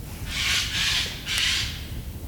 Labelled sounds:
Eurasian Jay (Garrulus glandarius)
- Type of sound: alarm call, call
- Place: Gmina Gródek, białostocki, podlaskie, Poland
- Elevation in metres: 160
- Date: 2019-09-08 08:00
- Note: The bird was not recognized. Please help